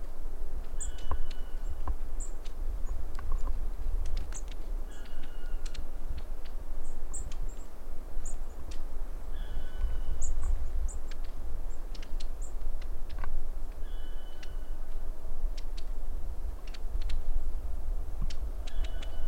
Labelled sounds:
Long-tailed Tit (Aegithalos caudatus)
- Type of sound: call